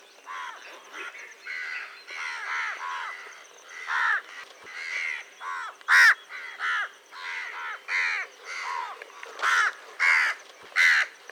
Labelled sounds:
House Crow (Corvus splendens)
- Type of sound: call
- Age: adult
- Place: Livingstone Beach Resort, Bagamoyo, Pwani Region, Tanzania
- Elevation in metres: 10
- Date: 2018-12-14 06:00
- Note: Zoom H5 Telinga at saltpans in Bagamoyo